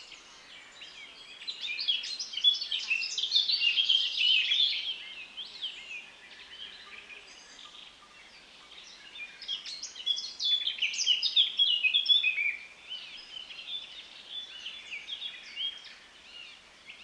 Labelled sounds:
Eurasian Blackcap (Sylvia atricapilla)
- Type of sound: song